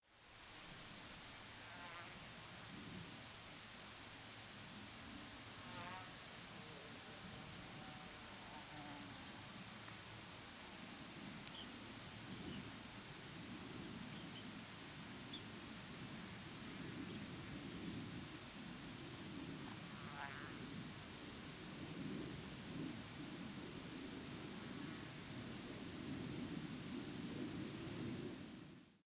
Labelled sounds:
Tree Pipit (Anthus trivialis)
- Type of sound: flight call
- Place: Trizac, Cantal, Auvergne-Rhône-Alpes, France
- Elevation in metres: 1300
- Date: 2017-08-28 12:10